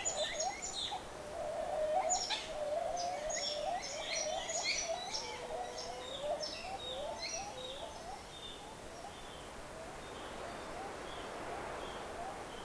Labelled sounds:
Grey-faced Petrel (Pterodroma gouldi)
- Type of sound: flight call